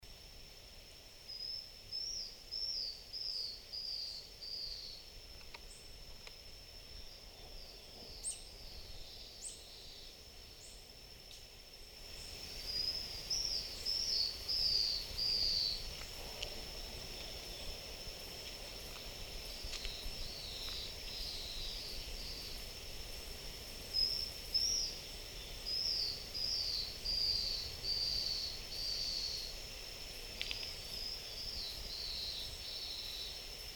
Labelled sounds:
Scaled Antbird (Drymophila squamata)
- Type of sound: Song
- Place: Praia do Felix, Ubatuba, Sao Paulo, Brazil
- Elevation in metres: 2
- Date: 2004-02-18 06:30